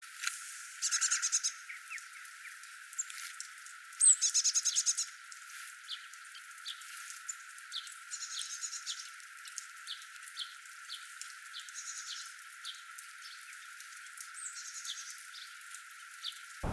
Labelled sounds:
Eurasian Blue Tit (Cyanistes caeruleus)
- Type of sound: call
- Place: Cheboksary, gorod Cheboksary, Республика Чувашская - Чувашия, Russian Federation
- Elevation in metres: 190
- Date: 2014-03-24 11:00